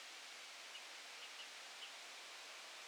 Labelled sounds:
Water Rail (Rallus aquaticus)
- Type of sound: nocturnal flight call
- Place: Augan, Morbihan, Bretagne, France
- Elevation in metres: 90
- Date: 2020-04-11 03:30